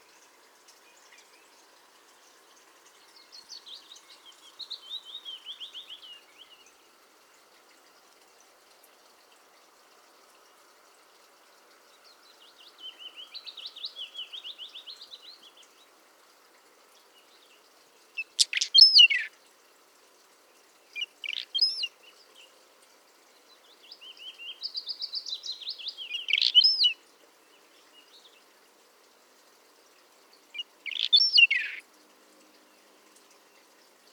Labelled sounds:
Whinchat (Saxicola rubetra)
- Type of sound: song